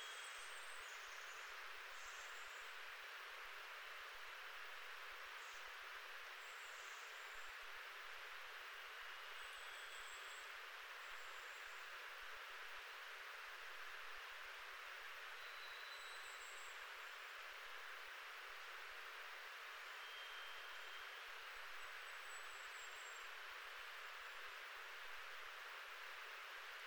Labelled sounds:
Varied Thrush (Ixoreus naevius)
- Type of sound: song